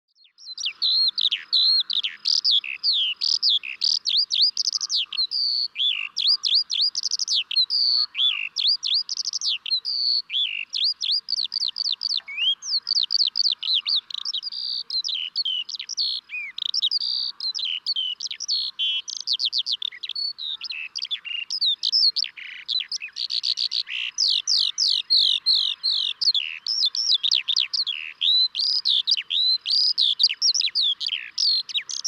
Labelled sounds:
Eurasian Skylark (Alauda arvensis)
- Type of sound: imitation, song
- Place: Gmina Piątek (near Sypin), łęczycki, województwo łódzkie, Poland
- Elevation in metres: 100
- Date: 2018-05-20 18:00